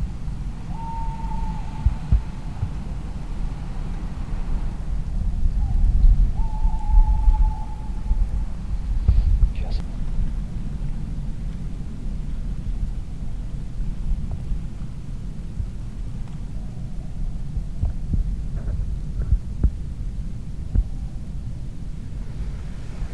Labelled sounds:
Tawny Owl (Strix aluco)
- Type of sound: song